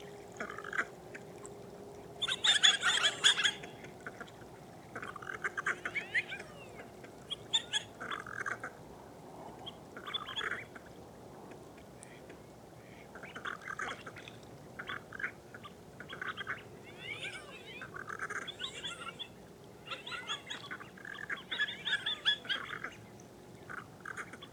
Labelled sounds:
Common Pochard (Aythya ferina)
- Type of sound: Nocturnal calls
- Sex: male
- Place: Arrondissement de Montbard (near Époisses), Côte-d'Or, Bourgogne-Franche-Comté, France
- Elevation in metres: 240
- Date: 2022-03-15 04:19